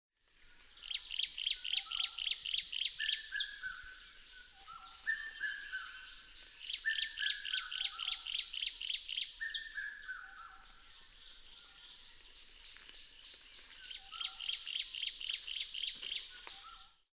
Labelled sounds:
Buff-throated Apalis (Apalis rufogularis)